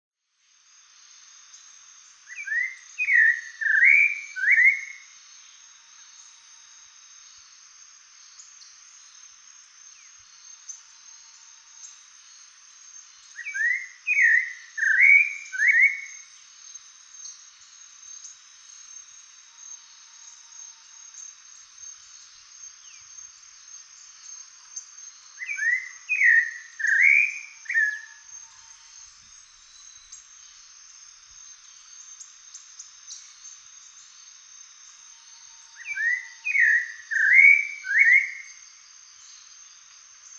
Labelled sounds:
Spectacled Thrush (Turdus nudigenis)
- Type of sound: song
- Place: Casa Maria, Carabobo, Venezuela
- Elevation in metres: 800
- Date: 2007-07-26